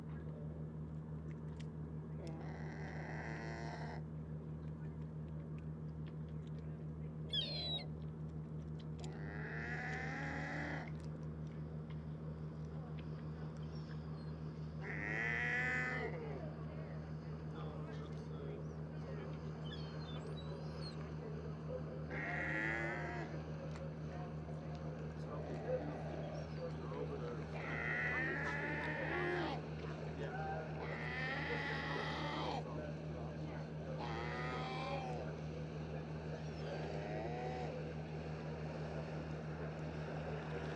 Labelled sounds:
Great Black-backed Gull (Larus marinus)
- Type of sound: call
- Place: Dingle, Kerry, County Kerry, Ireland
- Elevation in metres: 20
- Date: 2022-04-10 12:00
- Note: Groans from a bowing/displaying pair